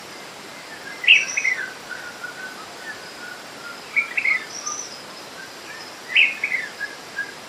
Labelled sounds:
Brown-crested Flycatcher (Myiarchus tyrannulus)
- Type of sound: song
- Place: Estreito, Maranhão Fazenda Posse, Brazil
- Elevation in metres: 300
- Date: 2019-07-16 6:06